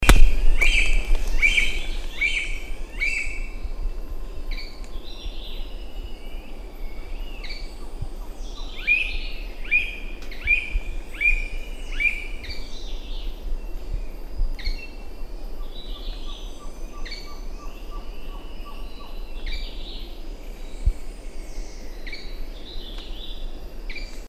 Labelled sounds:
Uniform Woodcreeper (Hylexetastes uniformis)
- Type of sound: song
- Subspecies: uniformis
- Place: Pousada Rio Azul, PA, Brazil
- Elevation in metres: 220
- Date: 2007-07-30 05:46